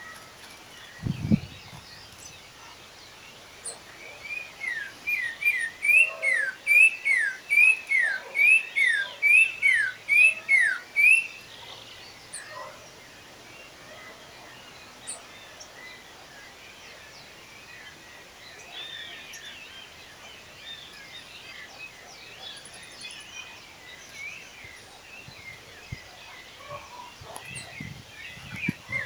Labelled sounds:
Rufous-bellied Thrush (Turdus rufiventris)
- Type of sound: song